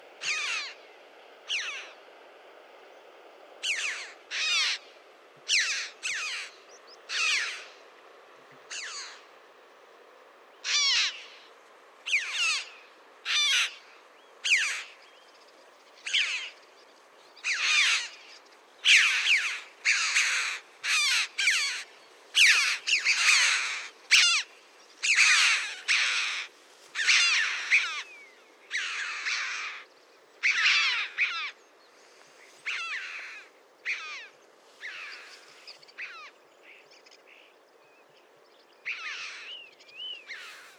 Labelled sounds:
Red-billed Chough (Pyrrhocorax pyrrhocorax)
- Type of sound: flight call
- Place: Ouessant, Finistère, Bretagne, France
- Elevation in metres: 20
- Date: 2020-08-16 09:00